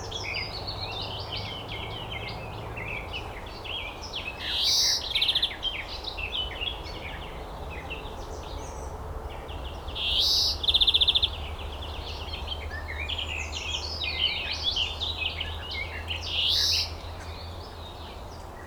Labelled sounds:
European Greenfinch (Chloris chloris)